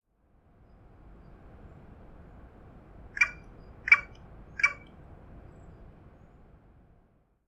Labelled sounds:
Carrion Crow (Corvus corone)
- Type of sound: call
- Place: Immenstaad (Bodensee), Hafen, Baden-Wurttemberg, Germany
- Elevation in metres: 400
- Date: 2021-02-17 08:00